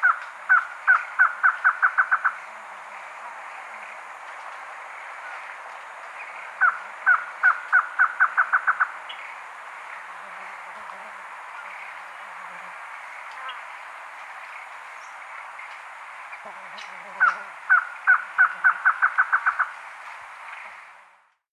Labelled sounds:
Northern Slaty Antshrike (Thamnophilus punctatus)
- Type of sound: ID certainty 100%. (Archiv. tape 525 side A track 89 seq. B)